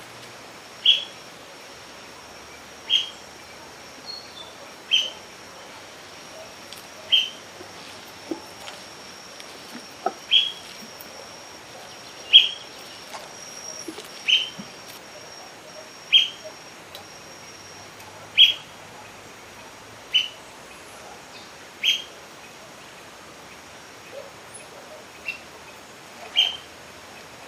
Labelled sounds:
Olivaceous Woodcreeper (Sittasomus griseicapillus)
- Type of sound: call
- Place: Reserva do Setor Sítio de Recreio Caraíbas-Goiânia, Goiás, Brazil
- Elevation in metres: 750
- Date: 2022-03-22 17:18